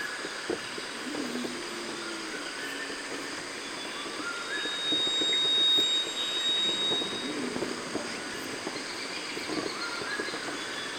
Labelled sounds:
Glossy-mantled Manucode (Manucodia ater)
- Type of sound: song